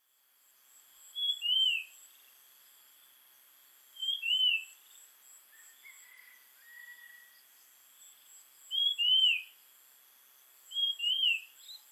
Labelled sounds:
Puff-throated Babbler (Pellorneum ruficeps)
- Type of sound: song
- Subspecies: ubonense
- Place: Phou Ngoi foothills, Champasak district, Laos
- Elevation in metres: 110
- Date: 2020-10-06 07:00